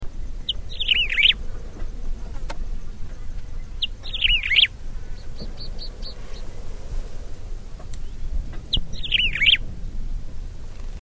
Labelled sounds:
Levaillant's Cisticola (Cisticola tinniens)
- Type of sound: call
- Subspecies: elegans
- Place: Suikerbosrand Nature Reserve, South Africa
- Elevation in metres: 1820
- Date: 2009-12-20 11:26